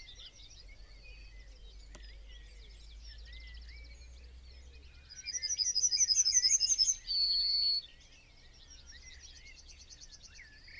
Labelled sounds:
Yellowhammer (Emberiza citrinella)